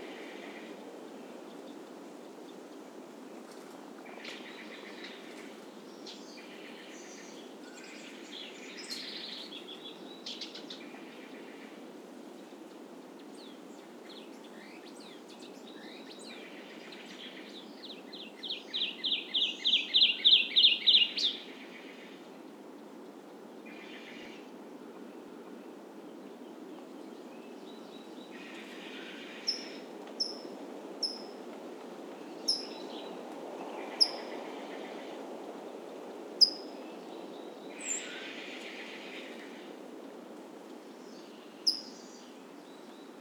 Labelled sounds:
Kentucky Warbler (Geothlypis formosa)
- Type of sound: song